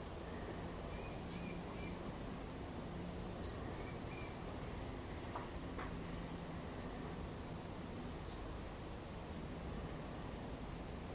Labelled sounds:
Southern Cassowary (Casuarius casuarius)
- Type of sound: alarm call